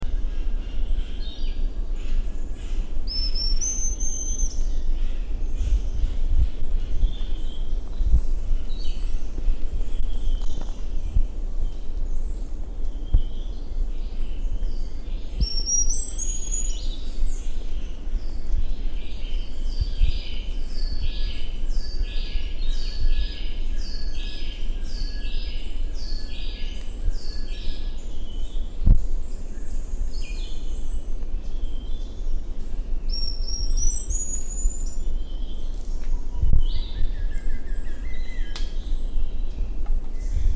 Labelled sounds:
Bronze-olive Pygmy Tyrant (Pseudotriccus pelzelni)
- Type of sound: song
- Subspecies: pelzelni
- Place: Cabañas San Isidro, Cosanga, Napo, Ecuador
- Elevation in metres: 2000
- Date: 2007-01-31 8:00